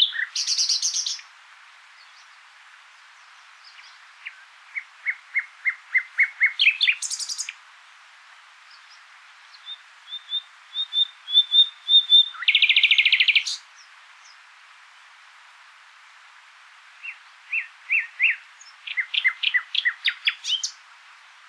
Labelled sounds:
Common Nightingale (Luscinia megarhynchos)
- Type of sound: song